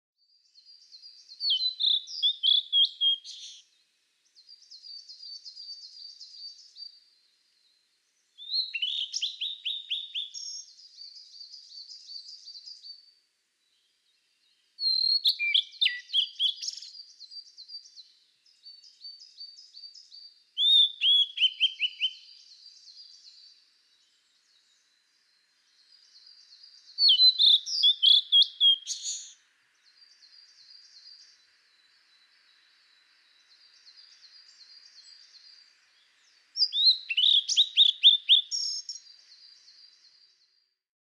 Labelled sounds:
Blue-and-white Flycatcher (Cyanoptila cyanomelana)
- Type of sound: song
- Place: Mount Fuji east side, Japan
- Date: 2015-05-20 9:00